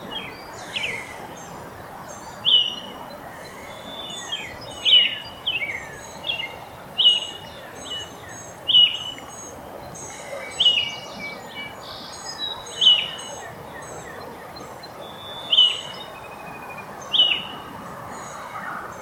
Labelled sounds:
Baltimore Oriole (Icterus galbula)
- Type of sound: call
- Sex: male
- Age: adult
- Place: Tanager Meadow Reservable Shelter (near Harrison), Hamilton County, Ohio, United States
- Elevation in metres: 160
- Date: 2023-04-25 08:59
- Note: Male calling from deciduous trees in semi-open area near stream